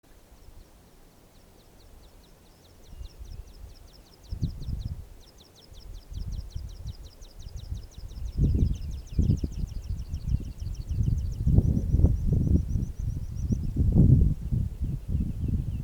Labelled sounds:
Meadow Pipit (Anthus pratensis)
- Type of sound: song
- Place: Purovsky District, Yamalo-Nenets Autonomous Okrug, Russian Federation
- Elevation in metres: 80
- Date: 2018-06-05 15:30